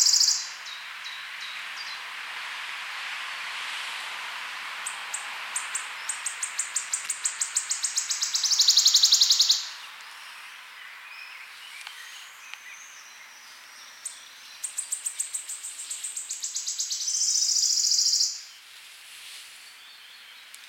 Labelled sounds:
Wood Warbler (Phylloscopus sibilatrix)